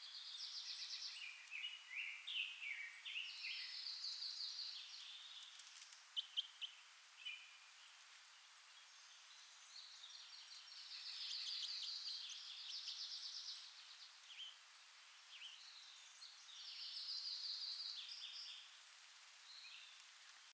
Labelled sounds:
Red Crossbill (Loxia curvirostra)
- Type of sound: flight call